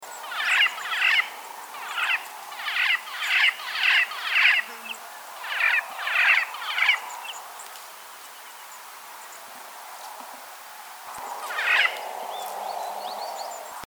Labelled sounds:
Black-faced Cuckooshrike (Coracina novaehollandiae)
- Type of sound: call, flight call
- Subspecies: melanops
- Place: Whimpey's Malleefowl Sanctuary, Australia
- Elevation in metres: 180
- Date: 2015-10-20 08:14